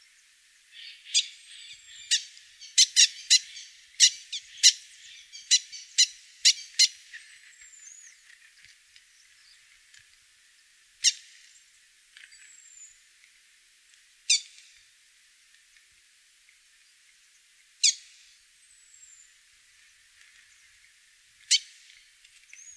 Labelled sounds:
Black-and-white Seedeater (Sporophila luctuosa)
- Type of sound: call